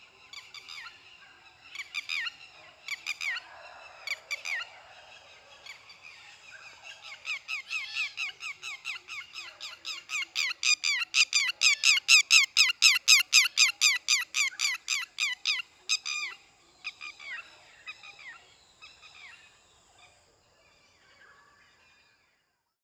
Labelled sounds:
Red-wattled Lapwing (Vanellus indicus)
- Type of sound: call